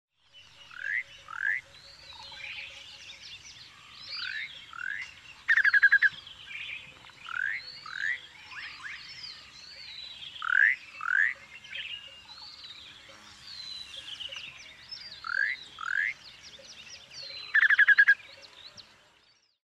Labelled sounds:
Slate-colored Boubou (Laniarius funebris)